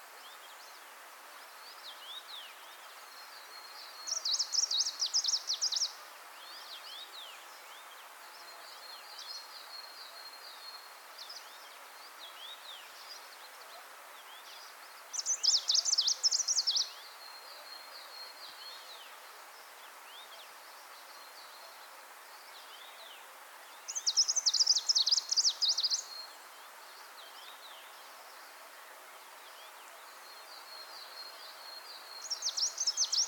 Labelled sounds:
Greenish Warbler (Phylloscopus trochiloides)
- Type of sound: song